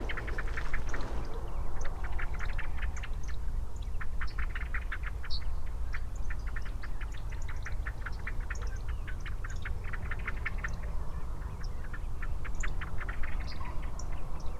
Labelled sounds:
Common Blackbird (Turdus merula)
- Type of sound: alarm call, call, flight call
- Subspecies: merula
- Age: adult
- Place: Ryedale District, (near West Lutton), North Yorkshire, England, United Kingdom
- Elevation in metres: 90
- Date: 2019-11-26 09:12
- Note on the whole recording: Blackbird call soundscape ... not filtered ... SASS ... background noise ... birds feeding on hedgerow berries